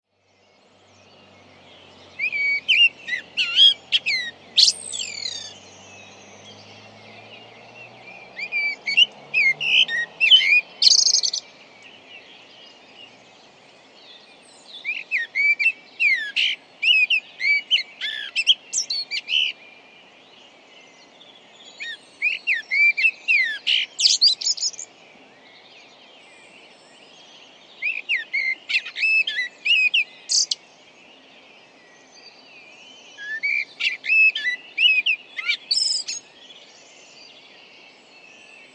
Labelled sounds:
Common Blackbird (Turdus merula)
- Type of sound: song
- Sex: male
- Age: adult
- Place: Paseo do Ameneiral, Bertamiráns, Ames, Galicia, Spain
- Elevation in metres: 30
- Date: 2023-03-21 07:00